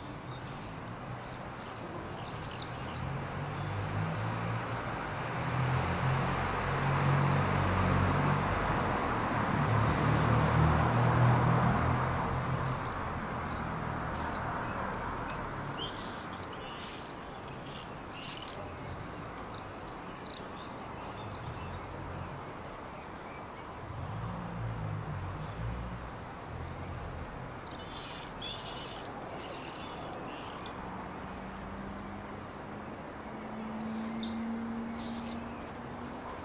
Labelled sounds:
Common Swift (Apus apus)